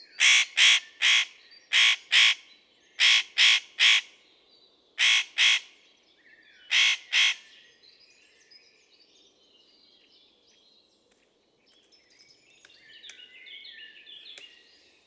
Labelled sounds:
Spotted Nutcracker (Nucifraga caryocatactes)
- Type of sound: call